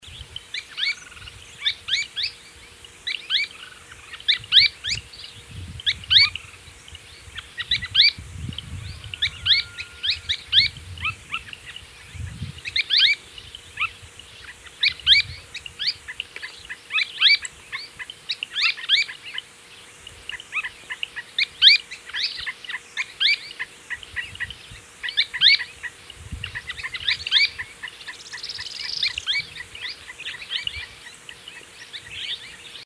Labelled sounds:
Azara's Spinetail (Synallaxis azarae)
- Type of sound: song
- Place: Zamora-Chinchipe: near Bestión, Ecuador
- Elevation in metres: 3075
- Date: 1992-11-02 05:45